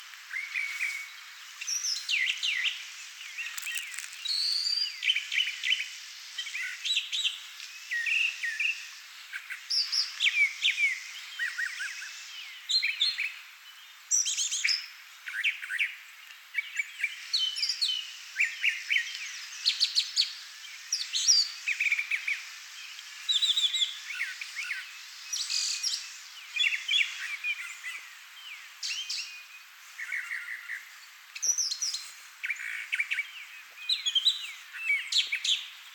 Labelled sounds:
Brown Thrasher (Toxostoma rufum)
- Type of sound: song
- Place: Hendrix Habitat - Fairview, Williamson County, Tennessee, United States
- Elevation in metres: 260
- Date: 2020-04-30 19:00